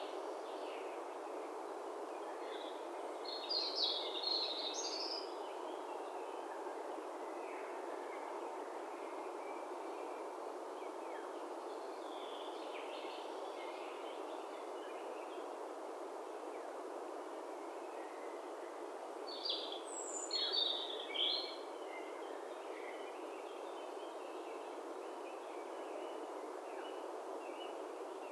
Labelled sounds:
European Robin (Erithacus rubecula)
- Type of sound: song